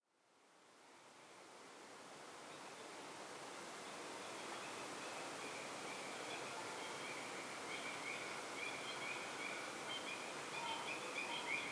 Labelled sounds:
Black-winged Stilt (Himantopus himantopus)
- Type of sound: nocturnal flight call
- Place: Santa Maria, Mato Santo Espírito(near Tavira), Tavira, Faro, Portugal
- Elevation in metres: 30
- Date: 2020-04-07 23:15
- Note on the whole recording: NFC - Nocturnal Flight Call Remote Station (records made during the night to detect nocturnal migrant birds) Recorder: Zoom H1n Windscreen: Zoom WSU-1 Editing: Audacity (High-pass filter 250Hz/6dB, sound normalized to -3dB)